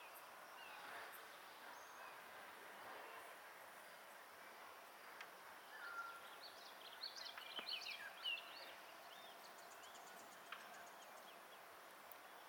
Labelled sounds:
Red-faced Crombec (Sylvietta whytii)
- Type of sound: song